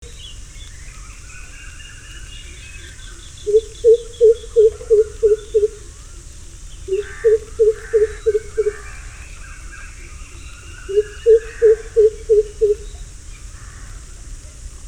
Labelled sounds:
Greater Coucal (Centropus sinensis)
- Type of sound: call
- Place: Odxel, Goa, India
- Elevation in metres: 20
- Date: 2010-04-29 09:30